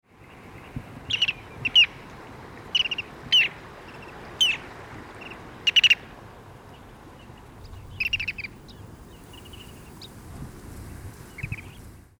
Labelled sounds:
Ruddy Turnstone (Arenaria interpres)
- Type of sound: flight call
- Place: Jerup Strand, Frederikshavn Municipality, North Denmark Region, Denmark
- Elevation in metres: 0
- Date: 2021-08-19 11:00
- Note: Flight calls from Turnstones fouraging at the beach. Noise from waves and wind, filtered. Parbola - DPA 4060 - MixPre 3II